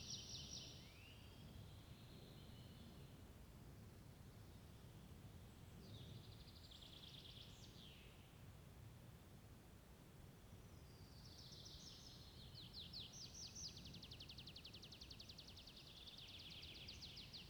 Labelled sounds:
Tree Pipit (Anthus trivialis)
- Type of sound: song